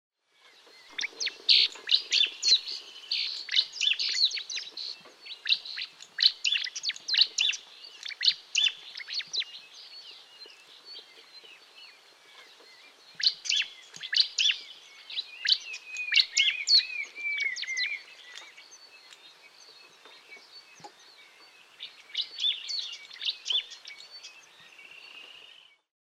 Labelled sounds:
Singing Cisticola (Cisticola cantans)
- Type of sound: song
- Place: Area around Manyenjere forest, Nyika NP, Zambia
- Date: 2017-12-10 09:30